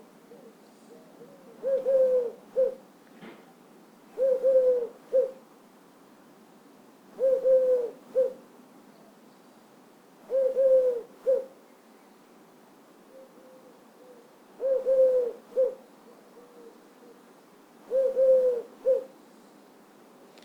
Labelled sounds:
Eurasian Collared Dove (Streptopelia decaocto)
- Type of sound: song